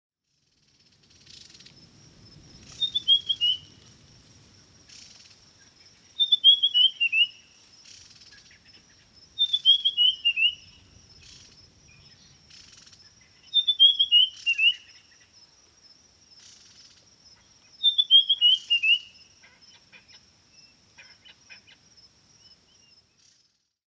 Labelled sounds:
White-browed Scrub Robin (Cercotrichas leucophrys)
- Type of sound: song
- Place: Manyeleti Game Reserve, South Africa
- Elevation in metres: 360
- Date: 2023-08-30 06:00